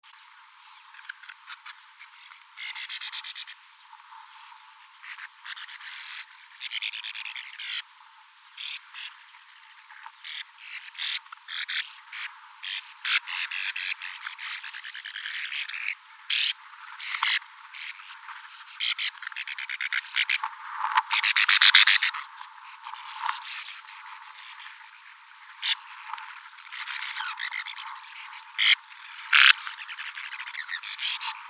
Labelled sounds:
Pale Martin (Riparia diluta)
- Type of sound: call, flight call, song
- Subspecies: diluta
- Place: Alat District, Bukhara Province, Uzbekistan
- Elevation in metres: 190
- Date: 2014-05-09 13:30